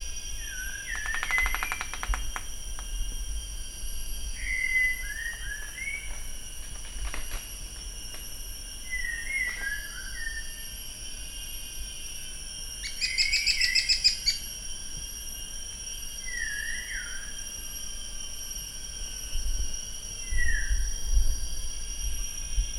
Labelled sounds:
Rufous Piculet (Sasia abnormis)
- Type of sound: drumming, song
- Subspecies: abnormis
- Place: Sungai Wain Protection Forest, East Kalimantan, Borneo, Indonesia
- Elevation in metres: 40
- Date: 2016-11-07 07:30